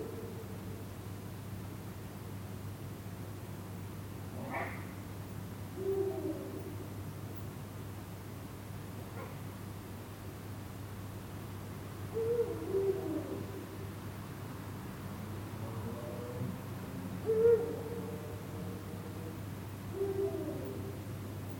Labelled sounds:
Eurasian Eagle-Owl (Bubo bubo)